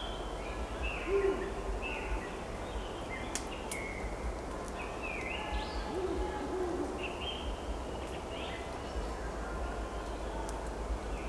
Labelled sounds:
Ural Owl (Strix uralensis)